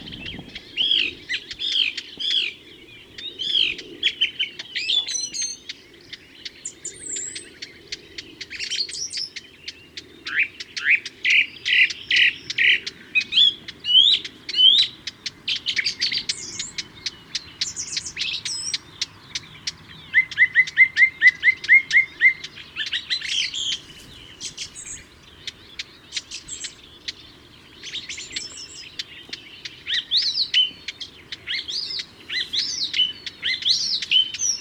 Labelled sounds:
Song Thrush (Turdus philomelos)
- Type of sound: song
- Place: Moisson, Yvelines, Île-de-France, France
- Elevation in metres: 30
- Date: 2018-05-01 08:00